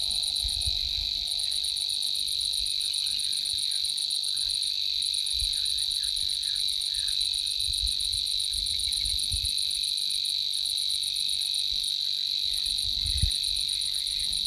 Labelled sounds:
Savi's Warbler (Locustella luscinioides)
- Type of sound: song